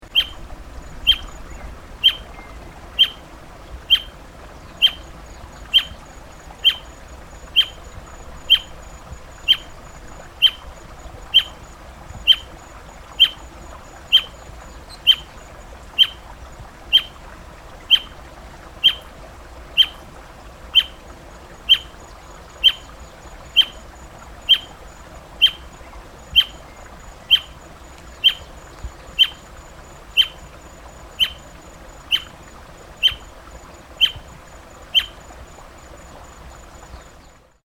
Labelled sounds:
Brasilia Tapaculo (Scytalopus novacapitalis)
- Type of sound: song
- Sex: male
- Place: Parque Nacional da Serra da Canastra, SW Minas Gerais, Brazil
- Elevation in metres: 1400
- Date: 2012-11-18 16:30
- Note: The bird activated after brief playback, started to sing and was seen well